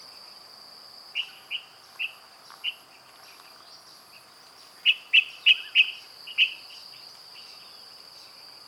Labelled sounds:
Yellow-vented Bulbul (Pycnonotus goiavier)
- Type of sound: call
- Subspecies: jambu
- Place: Tambon Bang Kacha, Amphoe Mueang Chanthaburi, Chang Wat Chanthaburi, Thailand
- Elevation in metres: 0
- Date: 2019-08-19 09:15